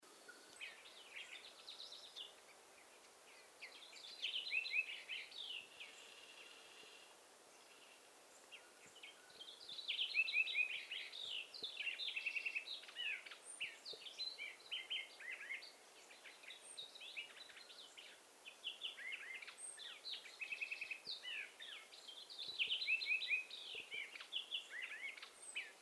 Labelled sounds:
Cassin's Finch (Haemorhous cassinii)
- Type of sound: song
- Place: La Corona Arriba, Sierra San Pedro Martir, Baja California, Mexico
- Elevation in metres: 2500
- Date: 2006-05-10
- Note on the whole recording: Imitative song, including imitations of Pinyon Jay, Western Bluebird